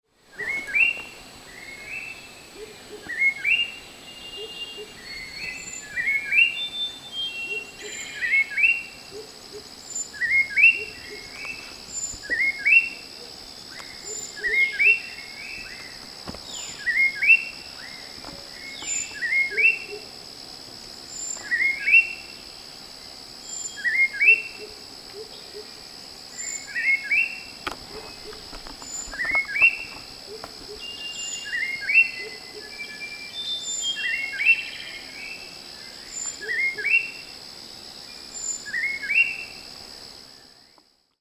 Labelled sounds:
White-breasted Wood Wren (Henicorhina leucosticta)
- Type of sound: song
- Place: Reserva de Vida Silvestre El Armado, Olancho, Honduras
- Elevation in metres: 1900
- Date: 2013-05-08 14:00